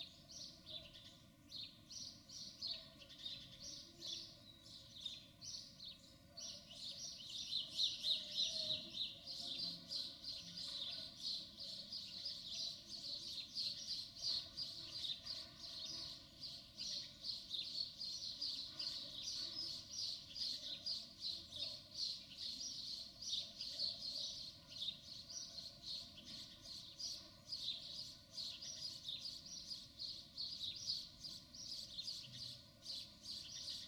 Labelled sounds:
House Sparrow (Passer domesticus)